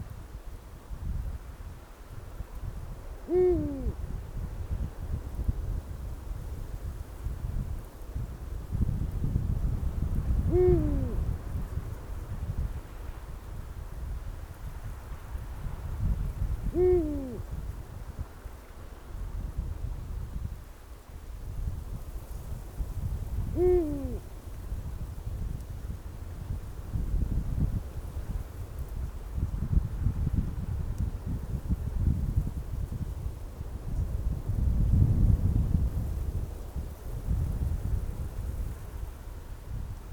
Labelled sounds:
Eurasian Eagle-Owl (Bubo bubo)
- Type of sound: song